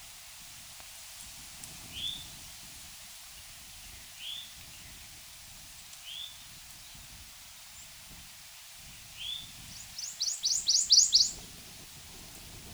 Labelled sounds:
Prothonotary Warbler (Protonotaria citrea)
- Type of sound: song